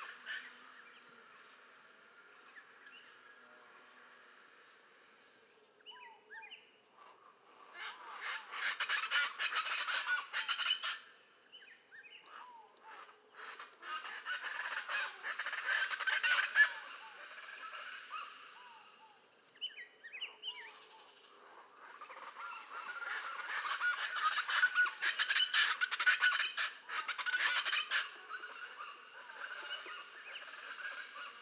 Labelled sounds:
Rufous-bellied Chachalaca (Ortalis wagleri)